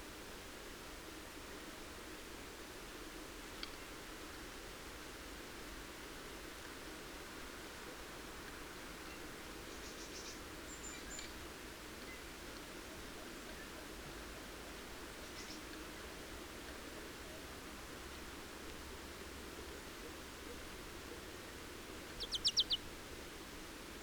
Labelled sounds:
Marsh Tit (Poecile palustris)
- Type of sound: song